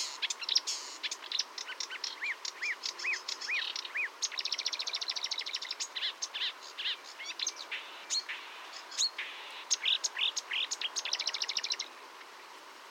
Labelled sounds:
Marsh Warbler (Acrocephalus palustris)